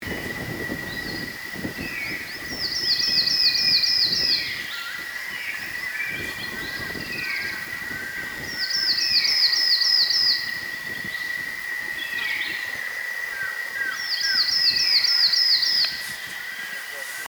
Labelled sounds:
Tooth-billed Wren (Odontorchilus cinereus)
- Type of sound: song
- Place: Cristalino Jungle Lodge, Alta Floresta, Mato Grosso, Brazil
- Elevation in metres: 260
- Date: 2018-08-26 07:00
- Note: About 50ft away in canopy of terra firme